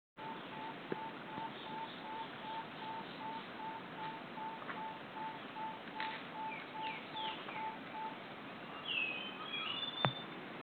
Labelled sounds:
Spotted Bamboowren (Psilorhamphus guttatus)
- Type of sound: vocalizando em meio a brenha
- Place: Jaraguá do Sul, Santa Catarina, Brazil
- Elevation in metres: 700
- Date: 2018-10-20 09:30